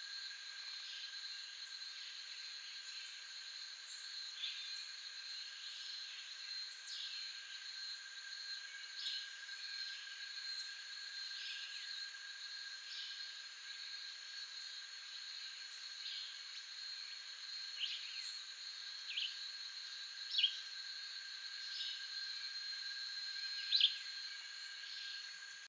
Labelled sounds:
Yellow-green Vireo (Vireo flavoviridis)
- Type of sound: song